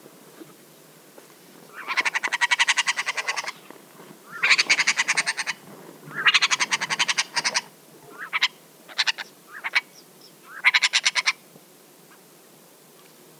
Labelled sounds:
Canada Jay (Perisoreus canadensis)